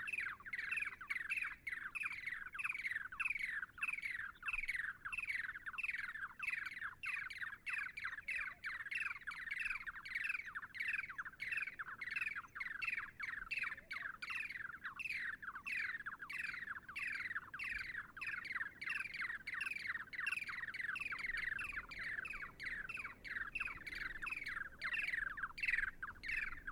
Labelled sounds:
Yellow-breasted Barbet (Trachyphonus margaritatus)
- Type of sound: song